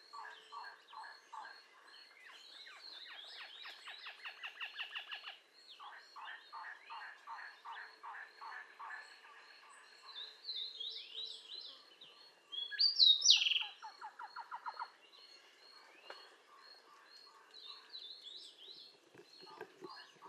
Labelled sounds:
Happy Wren (Pheugopedius felix)
- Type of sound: song